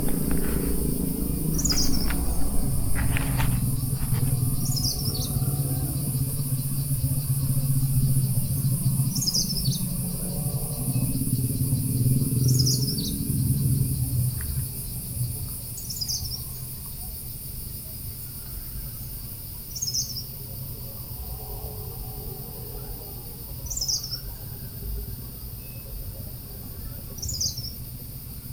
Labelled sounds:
Mountain Leaf Warbler (Phylloscopus trivirgatus)
- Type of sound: song
- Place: Mt Kinabalu National Park, Malaysia
- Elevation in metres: 1800
- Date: 2019-03-31 16:00